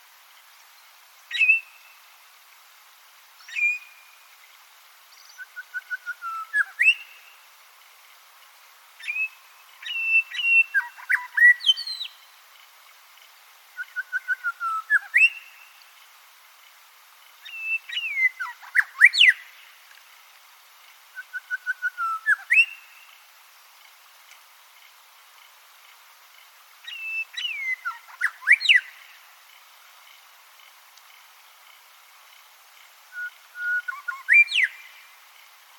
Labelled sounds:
Grey Shrikethrush (Colluricincla harmonica)
- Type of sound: song